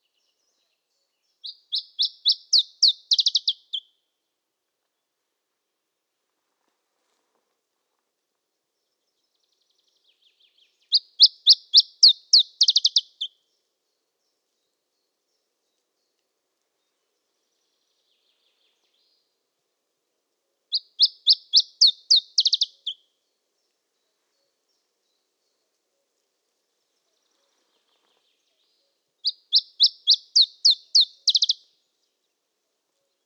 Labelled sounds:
Iberian Chiffchaff (Phylloscopus ibericus)
- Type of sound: song
- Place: Fontainebleau, Seine-et-Marne, Île-de-France, France
- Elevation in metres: 130
- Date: 2020-05-18 06:00